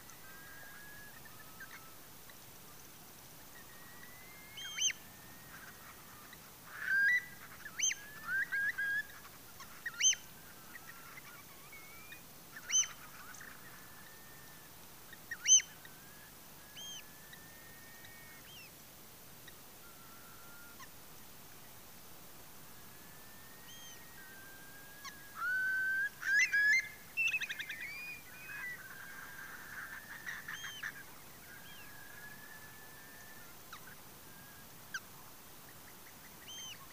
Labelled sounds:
Eurasian Curlew (Numenius arquata)
- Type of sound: nocturnal flight call
- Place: Tacumshin Lake (East End), County Wexford, Ireland
- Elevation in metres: 0
- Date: 2022-04-21 03:30